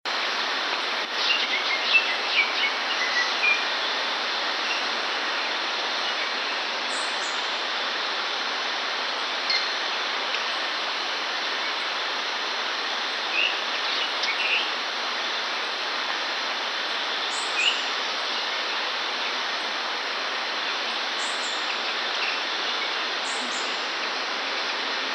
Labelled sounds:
Spotted Fantail (Rhipidura perlata)
- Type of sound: call
- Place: Kubah National Park, nr Park HQ, Sarawak, Malaysia
- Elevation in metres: 180
- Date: 2014-02-18 17:00
- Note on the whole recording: Same bird as XC196802